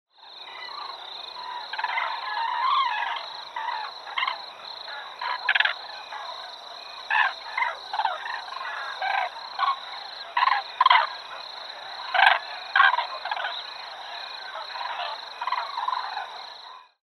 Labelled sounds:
Common Crane (Grus grus)
- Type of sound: call
- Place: Lake Cheleleka, Ethiopia
- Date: 2015-12-18 18:45
- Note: Birds at roost